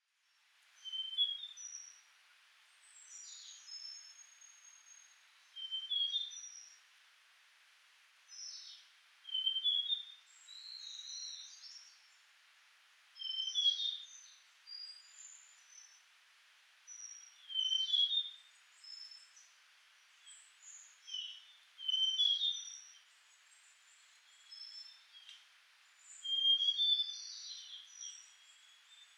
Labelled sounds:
Large Niltava (Niltava grandis)
- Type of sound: song
- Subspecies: griseiventris
- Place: Phou Sam Soum, Xiangkhouang, Laos
- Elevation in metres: 2400
- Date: 2023-04-23 08:00